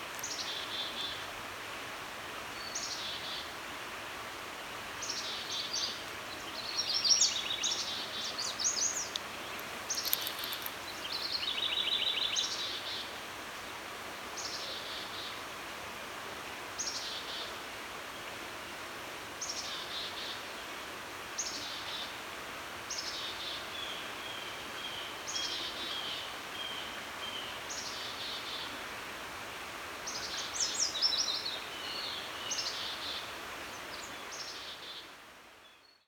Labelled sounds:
Chestnut-sided Warbler (Setophaga pensylvanica)
- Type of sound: song, subsong
- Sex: male
- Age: adult
- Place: LOBO Trail (near Twin Lakes), Boulder Cty, Colorado, United States
- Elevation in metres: 1600
- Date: 2020-05-25 7:58
- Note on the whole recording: Natural vocalization while foraging in Cottonwood Trees